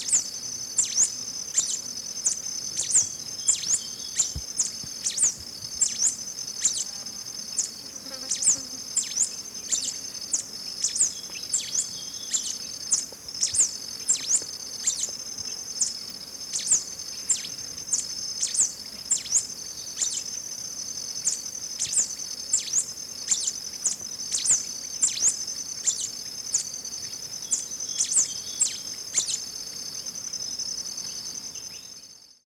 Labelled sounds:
Black-capped Warbling Finch (Microspingus melanoleucus)
- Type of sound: song